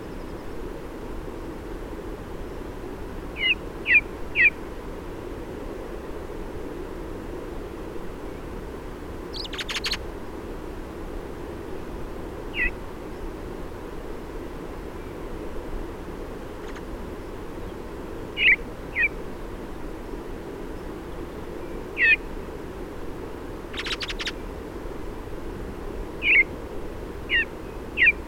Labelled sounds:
Ring Ouzel (Turdus torquatus)
- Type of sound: subsong